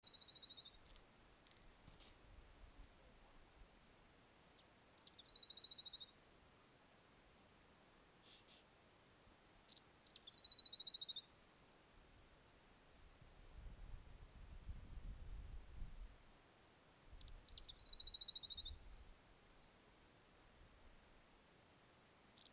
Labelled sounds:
Streaked Scrub Warbler (Scotocerca inquieta)
- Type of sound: song
- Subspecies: inquieta
- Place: Tabouk, Tabuk Province, Saudi Arabia
- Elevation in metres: 2000
- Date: 2020-12-25 10:00